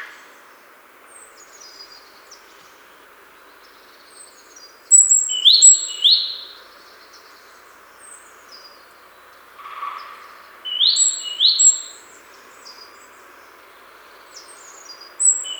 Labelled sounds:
Great Tit (Parus major)
- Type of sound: call